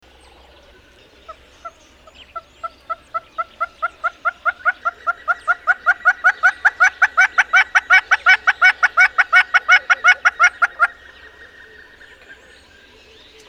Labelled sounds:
Northern Red-billed Hornbill (Tockus erythrorhynchus)
- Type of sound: song
- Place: Simbo Resort, Lake Langano, Ethiopia
- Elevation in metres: 1600
- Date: 2014-12-28 09:45
- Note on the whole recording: natural vocalization; song from one of a pair of birds sitting at eye-level in fairly tall dry forest with a dense understory